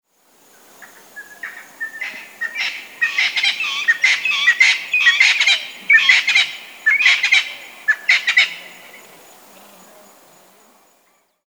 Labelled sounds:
Natal Spurfowl (Pternistis natalensis)
- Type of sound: song
- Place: Mjejane Private Game Reserve, Hectorspruit, Mpumalanga, South Africa
- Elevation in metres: 220
- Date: 2016-06-18 18:00
- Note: A brief "song" at dusk by two birds - other family parties in the distance answered